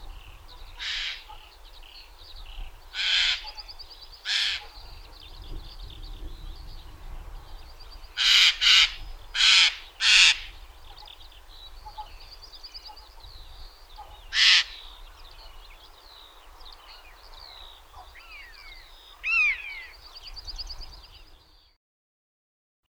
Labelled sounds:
Eurasian Jay (Garrulus glandarius)
- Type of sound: call